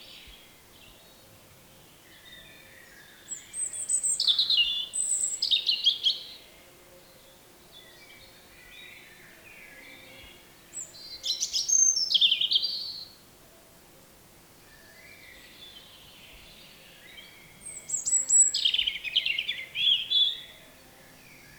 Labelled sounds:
European Robin (Erithacus rubecula)
- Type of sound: song